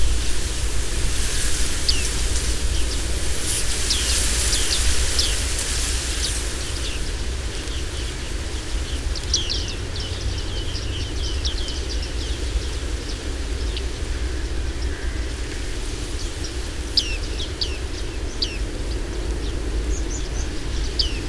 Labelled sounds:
Bearded Reedling (Panurus biarmicus)
- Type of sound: call